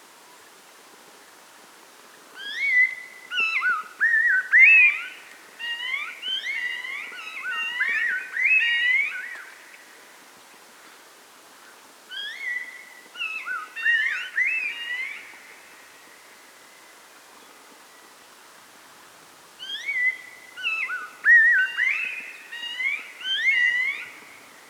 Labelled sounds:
Spotted Laughingthrush (Ianthocincla ocellata)
- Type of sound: song